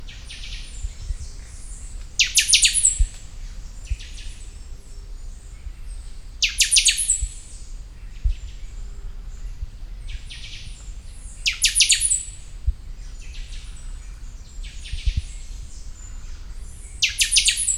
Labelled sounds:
Buffy-fronted Seedeater (Sporophila frontalis)
- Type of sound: song
- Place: Antônio Dias, Minas Gerais, Brazil
- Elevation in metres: 400
- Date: 2016-07-21 10:00